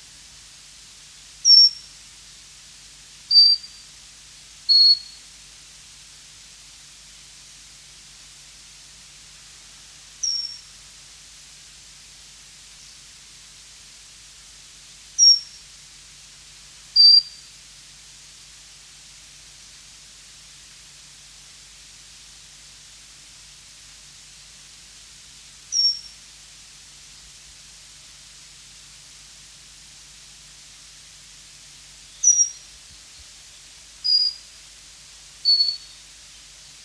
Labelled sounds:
Pygmy Cupwing (Pnoepyga pusilla)
- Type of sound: song